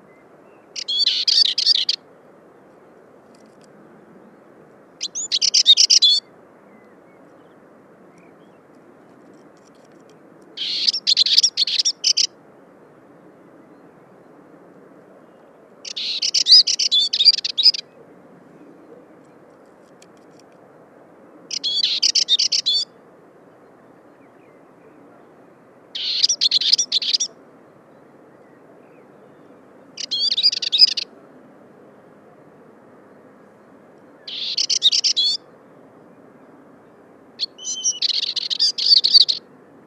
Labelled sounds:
Dartford Warbler (Curruca undata)
- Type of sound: song